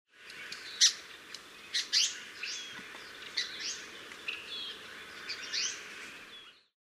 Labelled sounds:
African Paradise Flycatcher (Terpsiphone viridis)
- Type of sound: call
- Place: Xumeni Forest, Kwazulu-Natal, South Africa
- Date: 2014-10-30 09:00